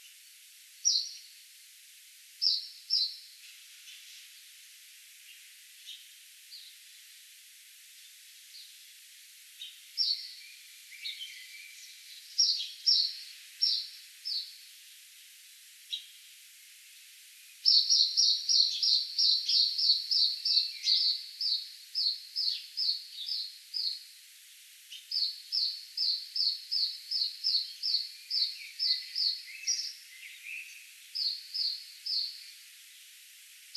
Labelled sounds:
House Sparrow (Passer domesticus)
- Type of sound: song